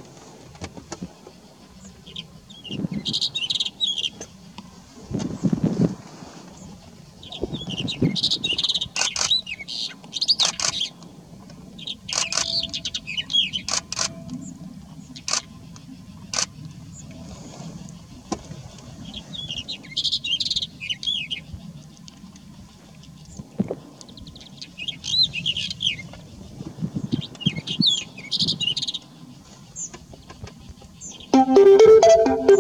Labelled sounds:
Black Wheatear (Oenanthe leucura)
- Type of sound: song